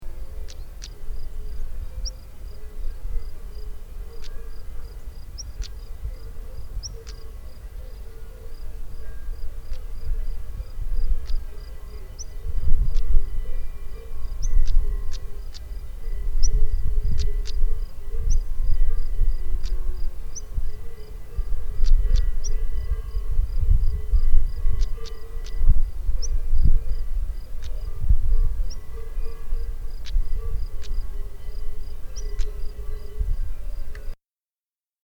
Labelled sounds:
European Stonechat (Saxicola rubicola)
- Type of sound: call
- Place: fr, Pic de laria, Gez, Hautes Pyrénées, France
- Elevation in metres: 800
- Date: 2011-07-13
- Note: bell's of the cows in the pyrennees in background